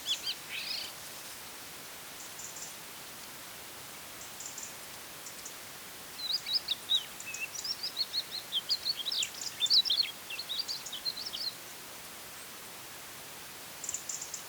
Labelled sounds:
Thekla's Lark (Galerida theklae)